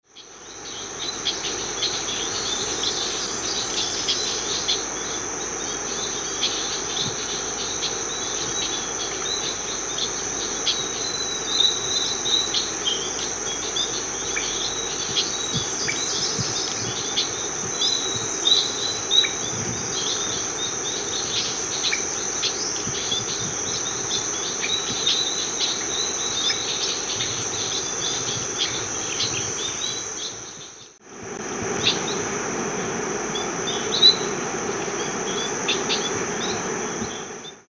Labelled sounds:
Yellow-collared Chlorophonia (Chlorophonia flavirostris)
- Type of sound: call
- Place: Pichincha: ridge between Río Mindo and Río Nambillo, 3 km SE Mindo, Ecuador
- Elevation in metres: 1600
- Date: 1995-11-28 11:25